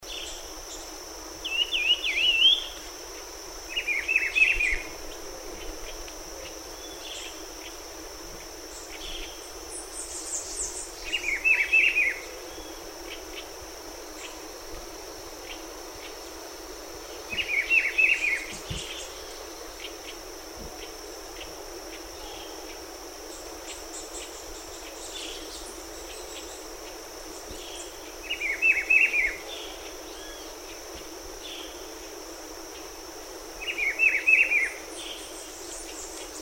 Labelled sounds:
Rufous-browed Peppershrike (Cyclarhis gujanensis)
- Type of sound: song
- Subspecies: ochrocephala
- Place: São Paulo, São Paulo, São Paulo, Brazil
- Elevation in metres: 800
- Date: 2011-03-25 11:00
- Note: FNJV 30245